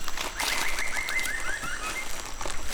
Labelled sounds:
Amazonian Barred Woodcreeper (Dendrocolaptes certhia)
- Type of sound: song
- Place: Cerro Capricho, San José Del Guaviare, Guaviare, Colombia
- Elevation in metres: 260
- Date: 2016-10-19 13:30
- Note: Inside of secondary forest